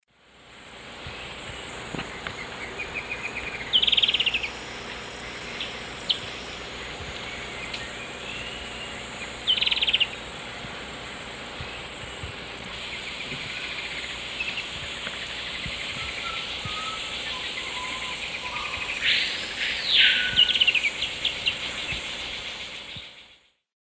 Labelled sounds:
Pygmy Antwren (Myrmotherula brachyura)
- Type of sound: calls
- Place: Sucumbíos: 'La Selva Jungle Lodge', n bank Río Napo, Ecuador
- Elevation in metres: 220
- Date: 1994-08-21